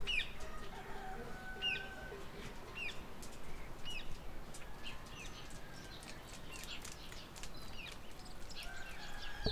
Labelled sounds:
Rose-ringed Parakeet (Psittacula krameri)
- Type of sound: flight call
- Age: adult
- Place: Quinta da Vinagreira, Angra do Heroísmo, Açores, Portugal
- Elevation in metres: 130
- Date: 2024-03-07 09:30